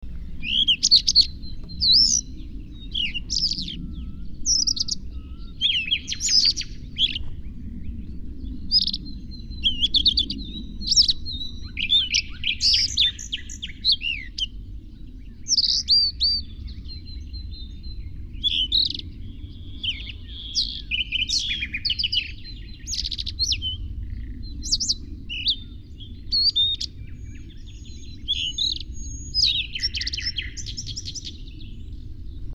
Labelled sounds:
Rufous-tailed Scrub Robin (Cercotrichas galactotes)
- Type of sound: song
- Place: Kakheti, Georgia
- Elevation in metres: 360
- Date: 2009-06-01 09:30